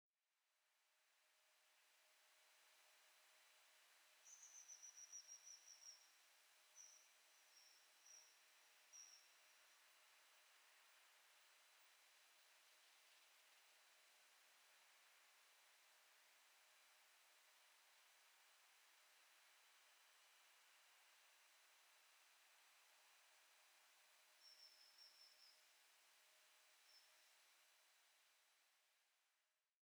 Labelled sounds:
Common Kingfisher (Alcedo atthis)
- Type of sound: nocturnal flight call
- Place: Baix Ebre (near L'Ametlla de Mar), Tarragona, Catalunya, Spain
- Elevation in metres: 20
- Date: 2023-09-12 02:32